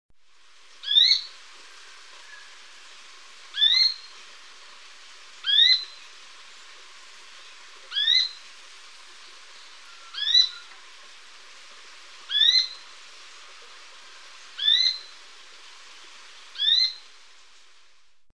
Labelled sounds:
Rufous Spinetail (Synallaxis unirufa)
- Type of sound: song
- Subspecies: unirufa
- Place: Santo Domingo: Chiriboga road at 1800-1900 m, Ecuador
- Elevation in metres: 1900